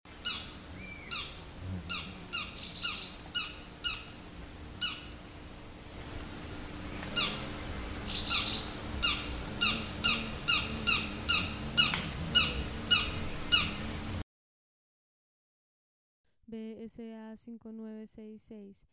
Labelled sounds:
Saffron-crested Tyrant-Manakin (Neopelma chrysocephalum)
- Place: PNN Chiribiquete, cunaré- Amú, Colombia
- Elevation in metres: 350
- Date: 2001-01-02